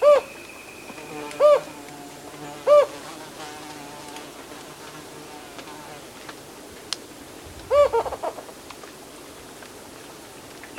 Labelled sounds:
Jocotoco Antpitta (Grallaria ridgelyi)